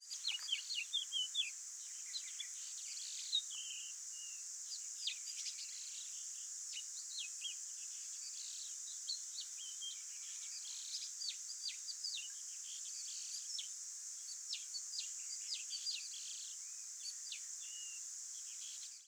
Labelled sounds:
Rufous-naped Tit (Periparus rufonuchalis)
- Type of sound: subsong
- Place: Miron Camp, Dashmandy, Балҷувон, Вилояти Хатлон, Tajikistan
- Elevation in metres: 2400
- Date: 2022-06-14 08:30